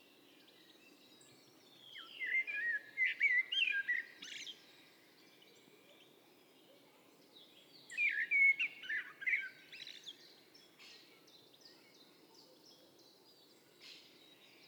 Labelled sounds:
Common Blackbird (Turdus merula)
- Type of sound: song
- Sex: male
- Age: adult
- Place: Helgøya, Ringsaker, Hedmark, Norway
- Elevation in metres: 280
- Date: 2023-07-13 10:31